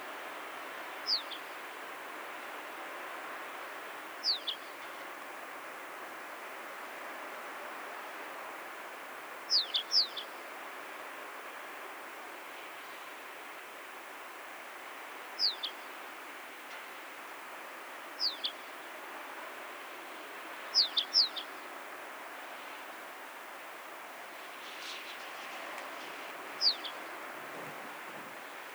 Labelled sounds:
New Zealand Pipit (Anthus novaeseelandiae)
- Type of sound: song